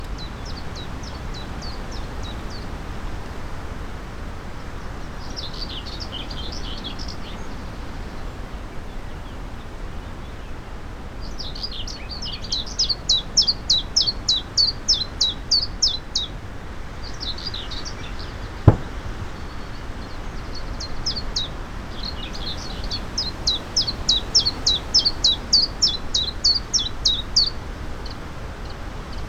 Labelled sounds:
Common Chiffchaff (Phylloscopus collybita)
- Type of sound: bill snaps, call, song
- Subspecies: collybita
- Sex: male
- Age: adult
- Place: Ryedale District, (near Helperthorpe), North Yorkshire, England, United Kingdom
- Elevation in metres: 80
- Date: 2022-05-27 05:15
- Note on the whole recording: Chiffchaff song ... call ... xlr SASS pointing skywards on tripod to Zoom H5 ... unattended time edited from extended recording ... very windy